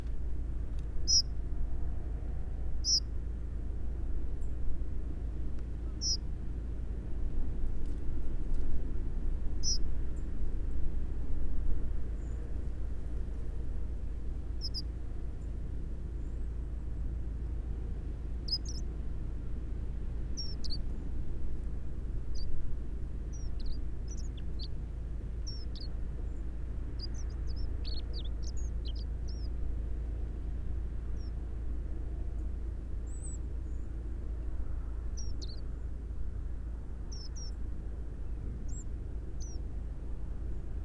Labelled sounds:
Dunnock (Prunella modularis)
- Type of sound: call, song
- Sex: male
- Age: adult
- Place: Ryedale District (near Helperthorpe), North Yorkshire, England, United Kingdom
- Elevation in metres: 80
- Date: 2020-02-04 07:36